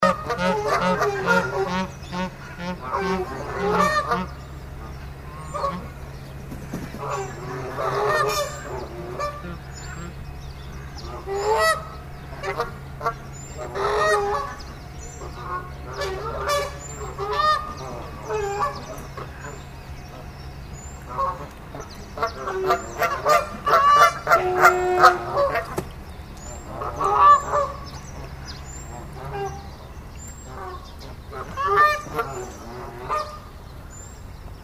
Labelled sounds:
Canada Goose (Branta canadensis)
- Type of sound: call
- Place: Mannheim, Baden-Württemberg, Germany
- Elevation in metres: 97
- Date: 2010-03-25 12:30
- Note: Calls of a swimming pair, recorded from a bridge over the water